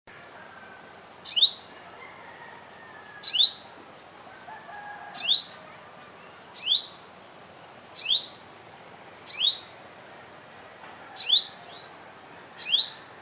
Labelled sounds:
Olive-backed Sunbird (Cinnyris jugularis)
- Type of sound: call
- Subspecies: aurora
- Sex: male
- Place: Sabang, Palawan, Philippines
- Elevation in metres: 30
- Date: 2010-04-22